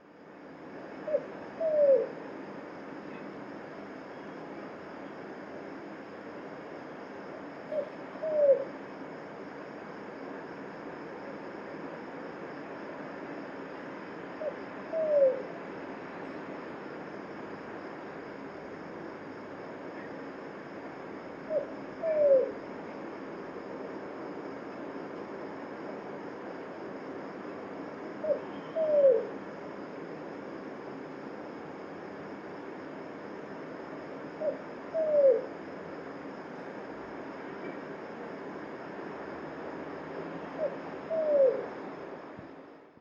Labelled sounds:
Northern White-faced Owl (Ptilopsis leucotis)
- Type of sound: song
- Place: Almadies, Ngor, Dakar, Senegal
- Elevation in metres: 10
- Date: 2019-11-16 23:00